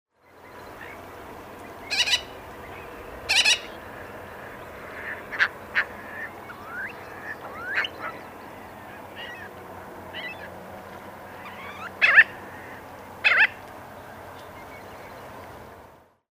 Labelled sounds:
Gull-billed Tern (Gelochelidon nilotica)
- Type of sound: flight call
- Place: Poe Road, Salton Sea, Imperial County, California, United States
- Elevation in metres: -70
- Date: 2015-04-28 10:28